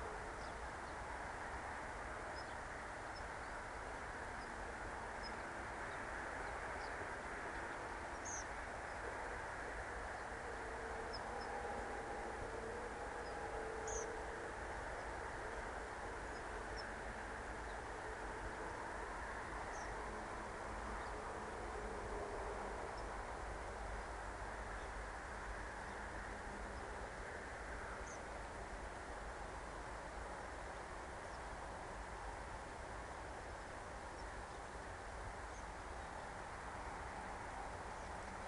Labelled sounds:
Ortolan Bunting (Emberiza hortulana)
- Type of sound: flight call